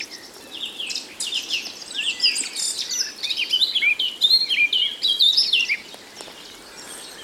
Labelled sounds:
Eurasian Blackcap (Sylvia atricapilla)
- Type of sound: call, song
- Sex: male
- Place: Pleubian, Côtes-d'Armor, Bretagne, France
- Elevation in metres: 31
- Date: 2020-04-19 09:30